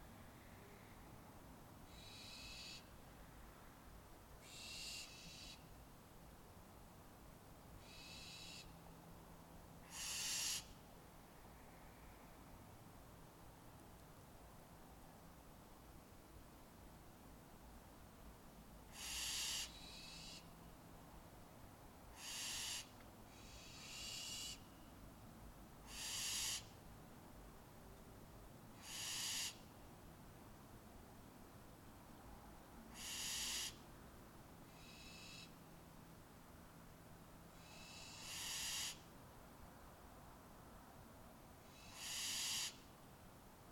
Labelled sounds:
Western Barn Owl (Tyto alba)